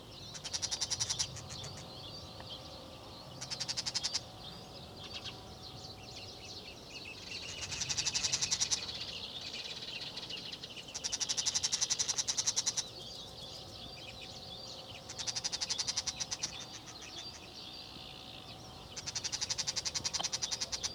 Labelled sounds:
Woodchat Shrike (Lanius senator)
- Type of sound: alarm call
- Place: doñana visitable, sevilla, andalucía, Spain
- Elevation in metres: 0
- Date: 2018-05-27 06:30